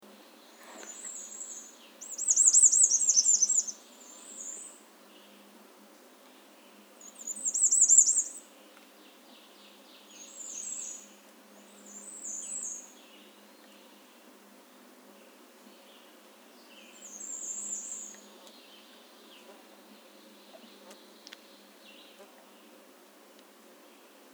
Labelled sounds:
Bay-breasted Warbler (Setophaga castanea)
- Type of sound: song
- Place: Lancy Brook Wetlands Brookline / Mason, Hillsborough County, New Hampshire, United States
- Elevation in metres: 110
- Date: 2019-05-25 12:00
- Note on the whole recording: Minor editing in Adobe Audition, habitat was young hardwood forest. Birds were foraging in the canopy, all Bay-Breasted Warblers seen at the time of the recording were male